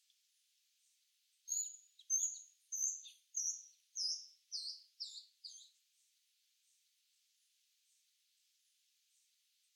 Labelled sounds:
White-whiskered Hermit (Phaethornis yaruqui)
- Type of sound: call
- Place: Pichincha: Mindo 1275 m, Ecuador
- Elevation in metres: 1300
- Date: 2023-08-09 12:30